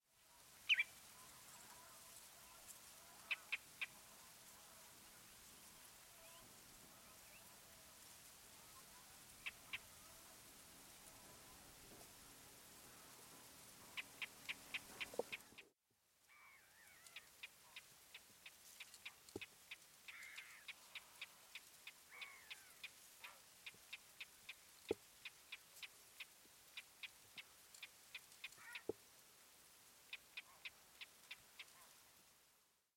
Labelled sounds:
Spotted Redshank (Tringa erythropus)
- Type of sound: call
- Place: Nanchang Shi, Jiangxi Sheng, China
- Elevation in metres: 10
- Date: 2017-12-26 13:30
- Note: Single bird in channel on dried lake bed. Two cuts, both containing a peculiar tekking agitation call. Bird seen to definitely give this call but initially it was thought to emanate from a different species when heard before bird seen. Bird resumed giving typical chew-ick! calls subsequently (not recorded in this cut but can be heard at XC401952)